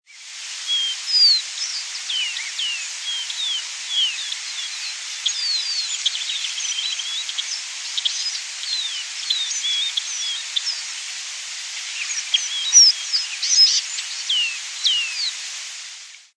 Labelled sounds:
Rufous-rumped Seedeater (Sporophila hypochroma)
- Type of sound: song
- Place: San Javier, Santa Fe, Argentina
- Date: 2004-11-24